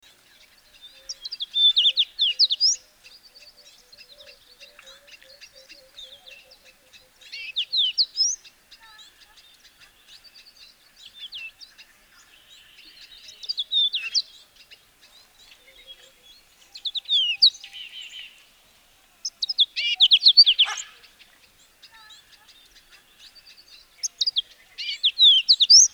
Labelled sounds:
Salvadori's Seedeater (Crithagra xantholaema)
- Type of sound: song
- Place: Sof Omar, Ethiopia
- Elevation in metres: 1200
- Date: 2015-01-01 13:00
- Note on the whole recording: natural vocalization; song from a male sitting at the top of a tall snag along a drainage through dense thorn scrub